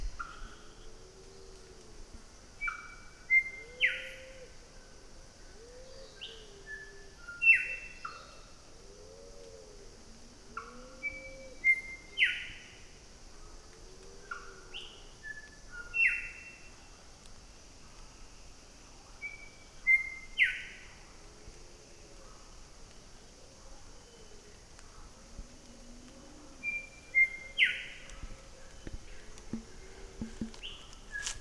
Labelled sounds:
Finsch's Imperial Pigeon (Ducula finschii)
- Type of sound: call
- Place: Mt. Garbuna, West New Britain Province, Papua New Guinea
- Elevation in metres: 280
- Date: 2015-04-16 10:30
- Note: Presumably this species, although Ducula rubricera is capable of mimicking other Imperial-Pigeon spp. Called from tall canopy on hillside in primary forest. (second sample)